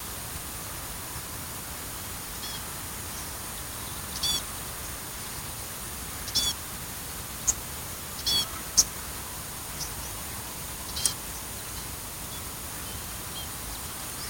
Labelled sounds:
Scaly-breasted Munia (Lonchura punctulata)
- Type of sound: call, song
- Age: adult
- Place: Chennai, Kanchipuram, Tamil Nadu, India
- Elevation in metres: 0
- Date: 2020-10-10 10:30